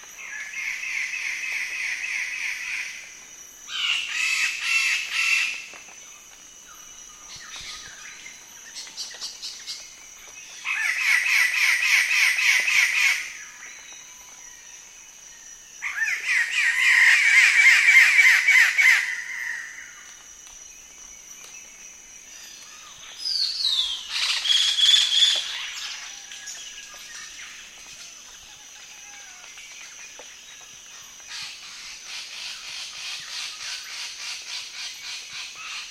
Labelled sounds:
Standardwing (Semioptera wallacii)